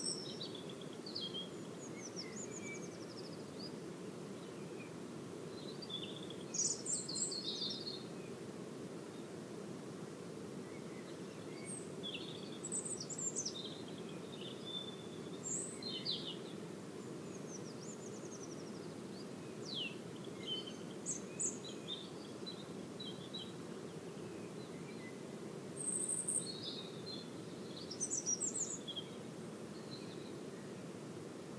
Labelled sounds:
European Robin (Erithacus rubecula)